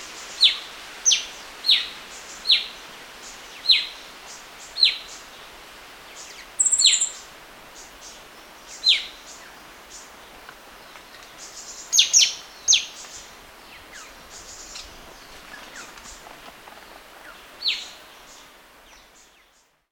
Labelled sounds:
Mountain Bulbul (Ixos mcclellandii)
- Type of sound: call